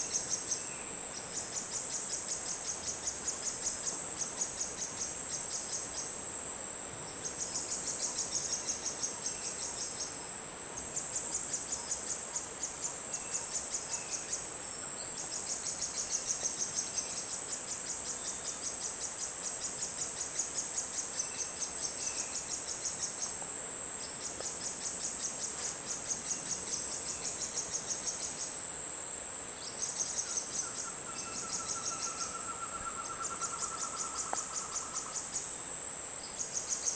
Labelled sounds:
Checker-throated Stipplethroat (Epinecrophylla fulviventris)
- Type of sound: call